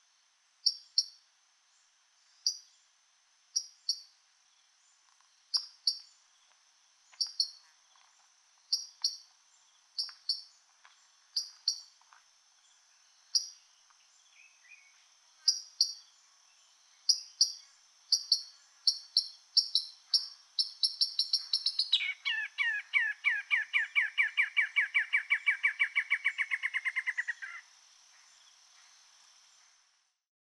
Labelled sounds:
Green Malkoha (Ceuthmochares australis)
- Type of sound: song